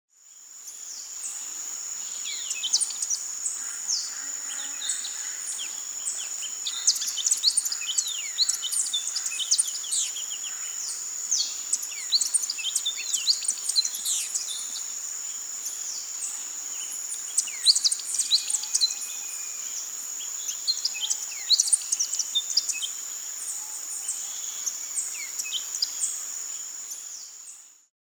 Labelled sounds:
White-vented Euphonia (Euphonia minuta)
- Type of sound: song
- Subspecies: humilis
- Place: Esmeraldas: Palma Real, Río Santiago, Ecuador
- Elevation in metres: 120